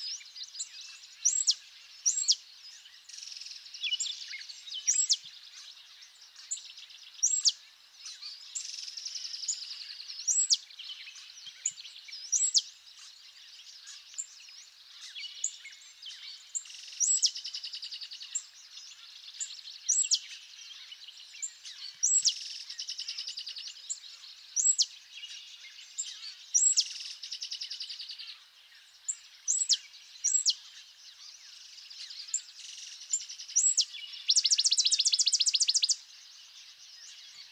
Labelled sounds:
Bridled Sparrow (Peucaea mystacalis)
- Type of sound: song